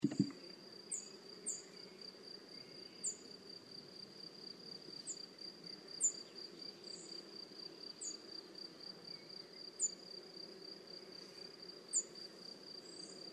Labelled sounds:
Cirl Bunting (Emberiza cirlus)
- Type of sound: call
- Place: Ne (near Arzeno), Città Metropolitana di Genova, Liguria, Italy
- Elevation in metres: 600
- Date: 2023-06-09 15:00